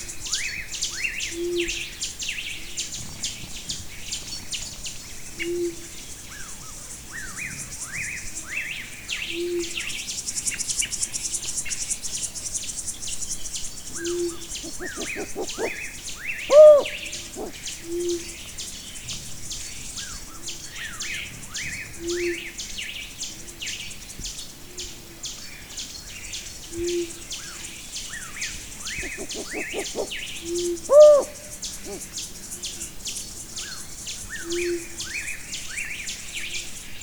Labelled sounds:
Rufous-banded Owl (Strix albitarsis)
- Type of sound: song